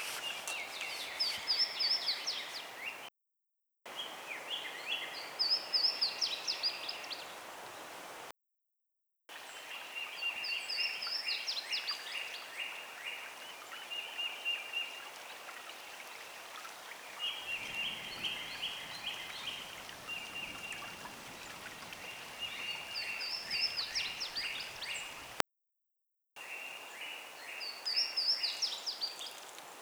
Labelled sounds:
Louisiana Waterthrush (Parkesia motacilla)
- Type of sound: song
- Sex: male
- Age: adult
- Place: Chapel Hill, Orange County, North Carolina, United States
- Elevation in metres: 130
- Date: 2024-03-24 09:30